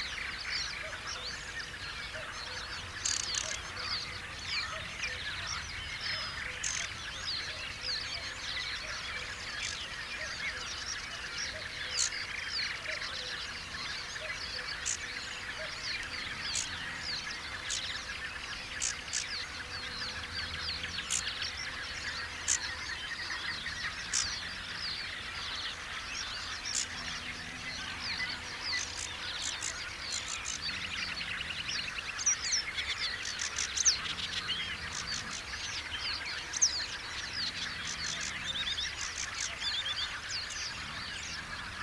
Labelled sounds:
Sedge Warbler (Acrocephalus schoenobaenus)
- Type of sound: alarm call